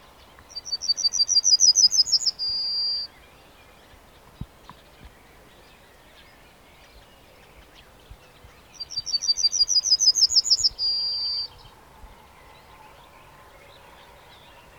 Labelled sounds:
Yellowhammer (Emberiza citrinella)
- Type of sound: song
- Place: Gedser, Kroghage, Denmark
- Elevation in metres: 4
- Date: 2010-06-06 08:44